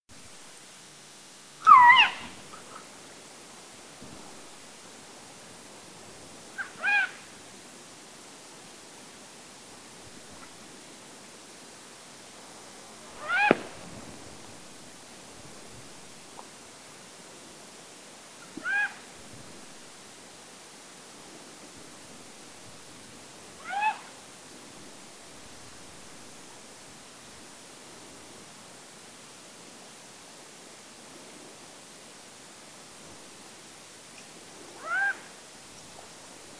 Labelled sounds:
Boreal Owl (Aegolius funereus)
- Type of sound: call
- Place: Salmo Mt Overlook, Pend Oreille County, Washington, United States
- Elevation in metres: 2000
- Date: 2016-09-24 22:00
- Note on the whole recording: After hearing one spontaneous skew call and 2 more after playback of primary song, I walked 5 meters up the road and this bird started calling. Not quite sure of the nature of this vocalization